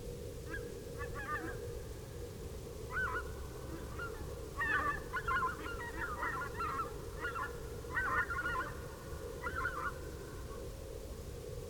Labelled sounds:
Greater White-fronted Goose (Anser albifrons)
- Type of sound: nocturnal flight call